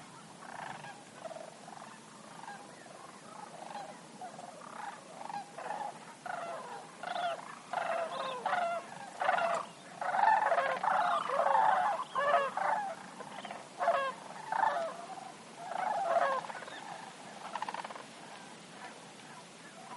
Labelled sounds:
Sandhill Crane (Antigone canadensis)
- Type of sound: call